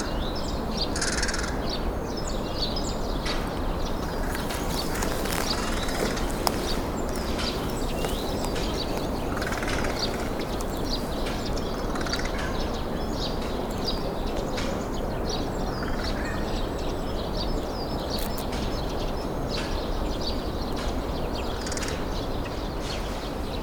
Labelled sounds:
Hooded Crow (Corvus cornix)